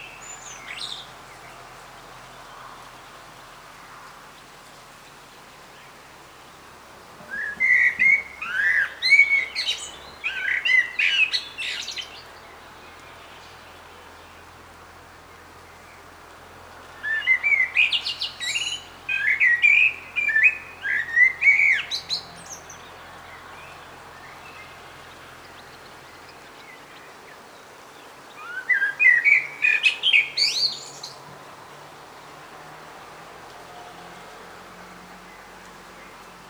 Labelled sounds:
Common Blackbird (Turdus merula)
- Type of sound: song